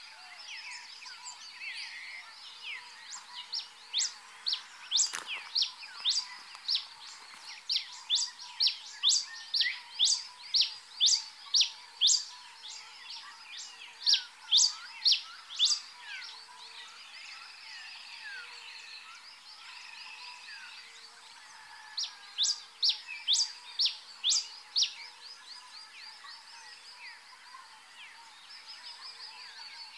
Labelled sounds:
Grey Pileated Finch (Coryphospingus pileatus)
- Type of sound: song
- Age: adult
- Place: Santa Ana (near Machuruca), Carirubana, Falcón, Venezuela
- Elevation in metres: 360
- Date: 2022-09-24 07:00